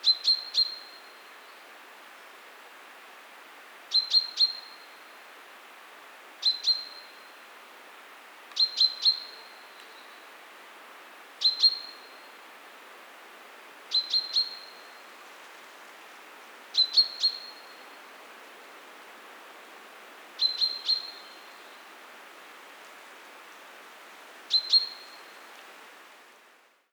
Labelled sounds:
Common Chaffinch (Fringilla coelebs)
- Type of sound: call